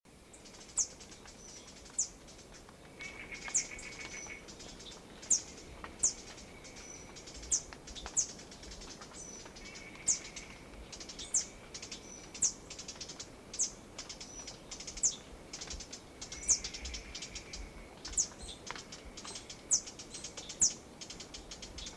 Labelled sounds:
Rusty-winged Barbtail (Premnornis guttuliger)
- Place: Vereda Carrizal, Sisavita, Colombia
- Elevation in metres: 2400
- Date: 2002-03-21